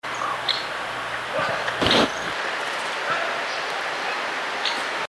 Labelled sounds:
Darjeeling Woodpecker (Dendrocopos darjellensis)
- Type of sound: call
- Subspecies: darjellensis
- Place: Forest below Takstang Monastery, Paro, Bhutan
- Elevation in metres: 2600
- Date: 2012-11-03 08:30
- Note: A lone bird moving about pine forest